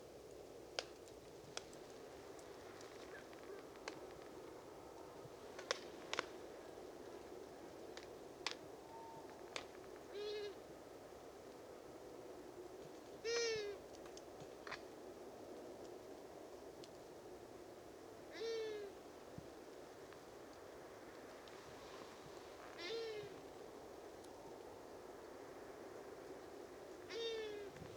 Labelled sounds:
Long-eared Owl (Asio otus)
- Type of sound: grunt, song, wing clapping
- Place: Villepreux, Yvelines, Île-de-France, France
- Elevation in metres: 80
- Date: 2020-04-01 02:30